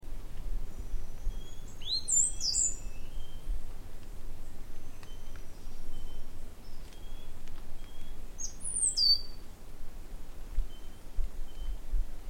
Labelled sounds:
Grey-browed Brushfinch (Arremon assimilis)
- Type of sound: song
- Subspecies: assimilis
- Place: Guacamayos Ridge, Napo, Ecuador
- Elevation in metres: 2200
- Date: 2008-12-02 07:00